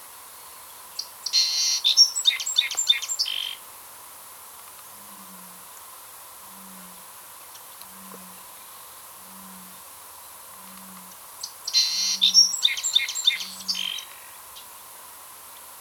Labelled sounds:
Song Sparrow (Melospiza melodia)
- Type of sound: song